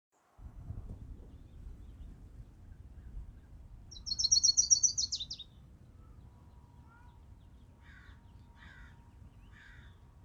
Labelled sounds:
Orange-crowned Warbler (Leiothlypis celata)
- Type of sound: song
- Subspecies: sordida
- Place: Sand Dune Park (near Manhattan Beach), Los Angeles County, California, United States
- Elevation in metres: 50
- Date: 2021-04-21 13:30